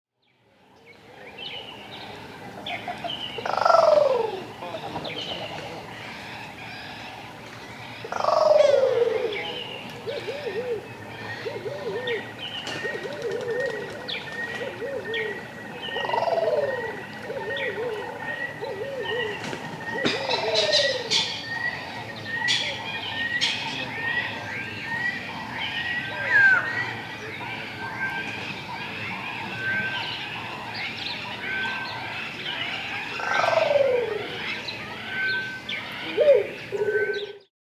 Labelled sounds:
Mourning Collared Dove (Streptopelia decipiens)
- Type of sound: call
- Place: Northern Tuli Game Reserve, Botswana
- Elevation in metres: 550
- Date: 2023-09-09 07:00